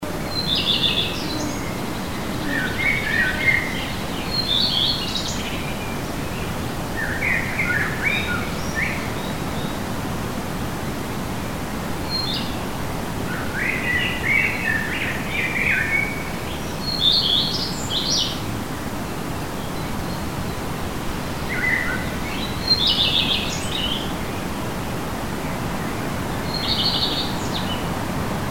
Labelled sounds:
Common Redstart (Phoenicurus phoenicurus)
- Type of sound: song
- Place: Hallands Väderö, Sweden
- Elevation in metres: 15
- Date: 2019-05-25 16:15